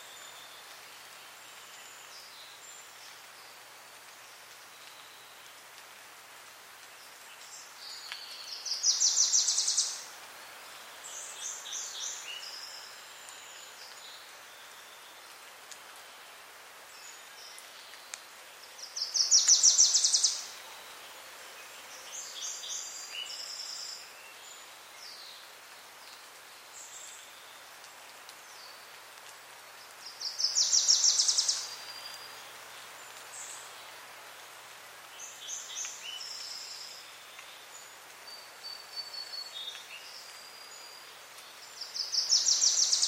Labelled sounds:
Wilson's Warbler (Cardellina pusilla)
- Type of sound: song